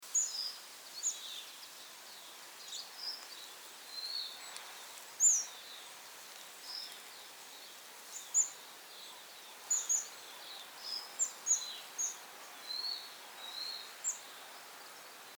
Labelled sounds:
Swee Waxbill (Coccopygia melanotis)
- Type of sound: call
- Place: Harold Porter Botanical garden, Betty's Bay, Western Cape, South Africa
- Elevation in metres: 40
- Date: 2019-11-20 10:19